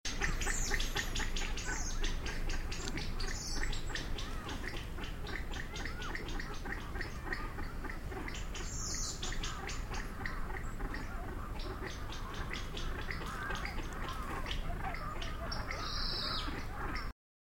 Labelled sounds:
Kalij Pheasant (Lophura leucomelanos)
- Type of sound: call
- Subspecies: hamiltonii
- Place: Sarahan, Shimla, Himachal Pradesh, India
- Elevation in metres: 2200
- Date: 2012-12-15 15:00